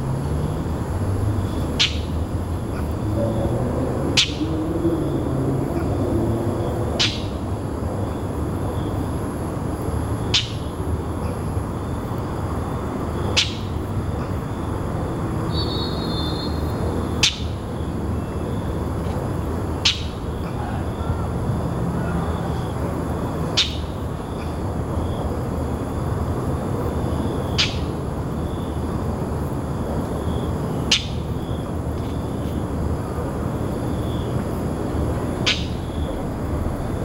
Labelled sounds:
Oriental Dollarbird (Eurystomus orientalis)
- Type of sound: call